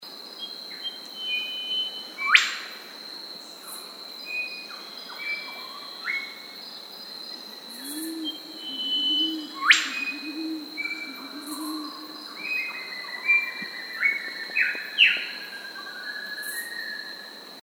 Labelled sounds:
Painted Quail-thrush (Cinclosoma ajax)
- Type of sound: song
- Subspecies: goldiei
- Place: Papua New Guinea Varirata National Park, National Capital District, Papua New Guinea
- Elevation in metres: 750
- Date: 2007-07-01 06:33